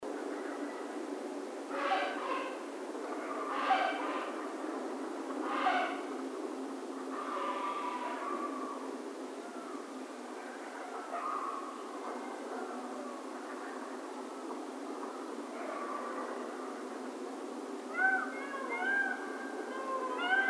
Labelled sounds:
Indian Peafowl (Pavo cristatus)
- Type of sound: call
- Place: Siyana, Jalore, Rajasthan, India
- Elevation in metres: 180
- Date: 2014-01-13 05:20
- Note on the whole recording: Calling from a roost, pre dawn, probably in a large tree nearby